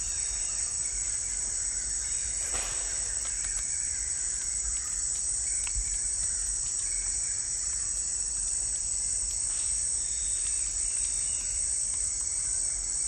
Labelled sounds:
Peruvian Warbling Antbird (Hypocnemis peruviana)
- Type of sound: song